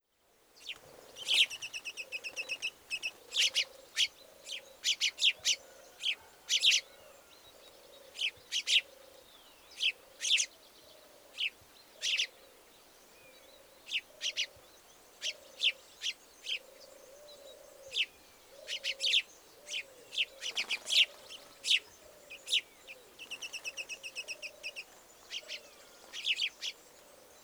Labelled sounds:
Spanish Sparrow (Passer hispaniolensis)
- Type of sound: call
- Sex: female
- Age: adult, juvenile
- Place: Tierra de Tábara (near Escober de Tábara), Zamora, Castilla y León, Spain
- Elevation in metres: 800
- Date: 2023-07-06 7:15
- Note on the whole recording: Four fledgling calling with their mother